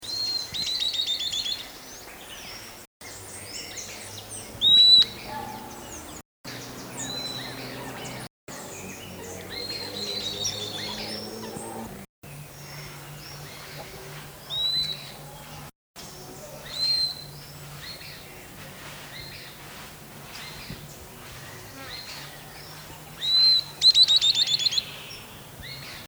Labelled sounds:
Southern Beardless Tyrannulet (Camptostoma obsoletum)
- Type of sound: call, song
- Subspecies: napaeum
- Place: Gran Sabana, Bolívar, Venezuela
- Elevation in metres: 850
- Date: 2012-07-08 08:30
- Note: Longer uneditted .wav recording of this individual available from recordist. Track editted; spaces replaced by short silences; Songs at 0s, 47s and 77s. Habitat: Garden in wooded village in Sabana; single bird, 10-12 m from mic, seen during recording, moving at mid height in large Inga Edulis, then modest Psidium guajava, on a lawn within a wooded garden on bright morning. ssp identified based on song (with reference to recordings in XC)